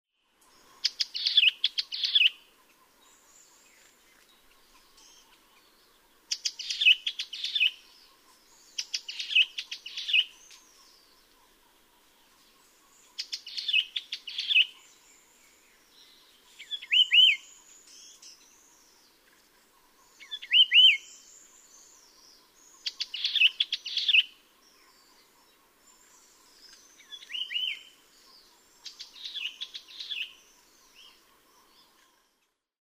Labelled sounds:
Red-tailed Vanga (Calicalicus madagascariensis)
- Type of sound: call, song
- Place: Ranomafana National Park, Fianarantsoa, Madagascar
- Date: 2012-10-22 08:00